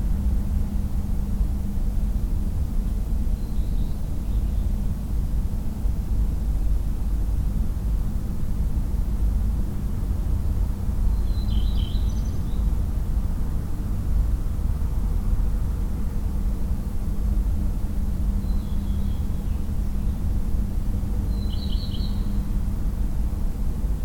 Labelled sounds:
Common Redstart (Phoenicurus phoenicurus)
- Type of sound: song